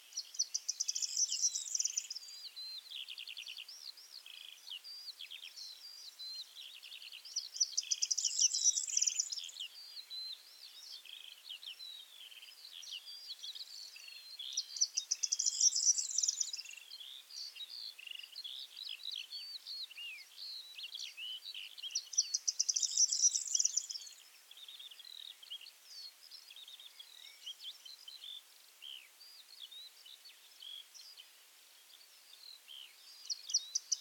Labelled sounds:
Corn Bunting (Emberiza calandra)
- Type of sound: song
- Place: Gmina Szczytna (near Szczytna), Kłodzko County, Lower Silesian Voivodeship, Poland
- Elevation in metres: 550
- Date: 2022-07-07 07:00
- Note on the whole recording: meadow with bushes and trees sporadically